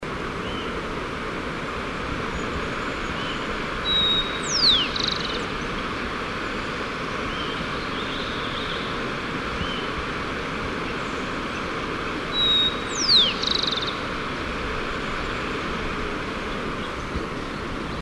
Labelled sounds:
Rufous-collared Sparrow (Zonotrichia capensis)
- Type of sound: song
- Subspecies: costaricensis
- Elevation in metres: 2100
- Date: 1991-08-23